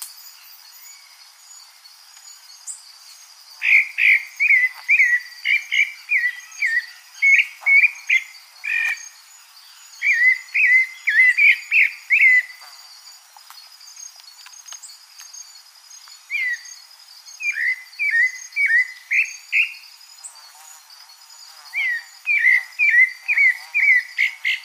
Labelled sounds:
Pale-breasted Thrush (Turdus leucomelas)
- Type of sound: song